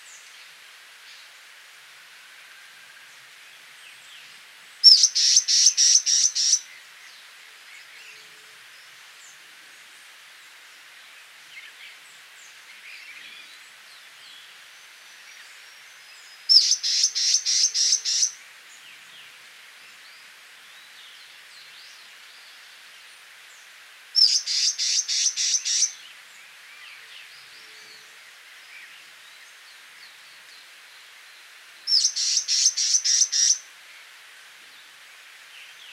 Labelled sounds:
Rufous-tailed Antbird (Drymophila genei)
- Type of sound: song